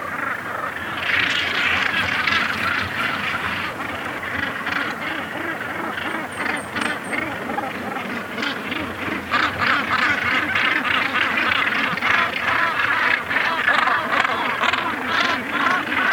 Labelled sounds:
Northern Gannet (Morus bassanus)
- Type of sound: call